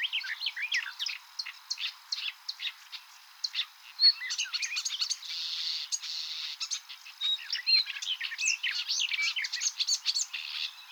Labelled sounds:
Marsh Warbler (Acrocephalus palustris)
- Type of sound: song